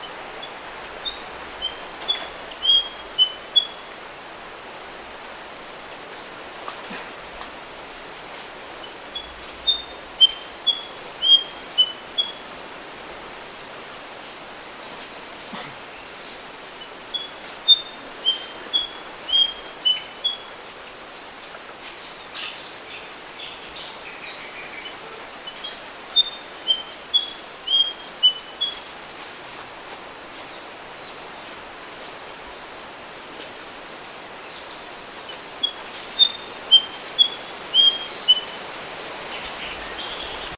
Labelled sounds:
Northern Fantail (Rhipidura rufiventris)
- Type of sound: song